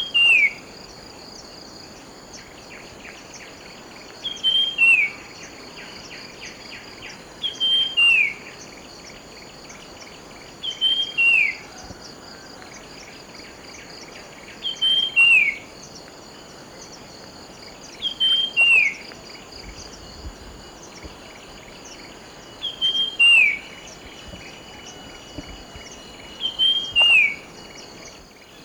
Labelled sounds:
Puff-throated Babbler (Pellorneum ruficeps)
- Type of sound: song